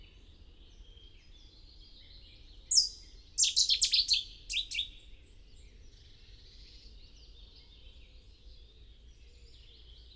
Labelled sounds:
Cetti's Warbler (Cettia cetti)
- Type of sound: song
- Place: Mendip District (near Westhay), Somerset, England, United Kingdom
- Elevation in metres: 0
- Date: 2017-05-13 06:15